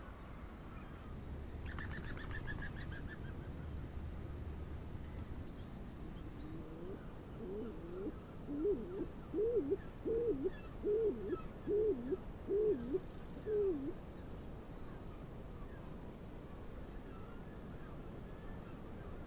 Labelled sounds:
Stock Dove (Columba oenas)
- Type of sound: call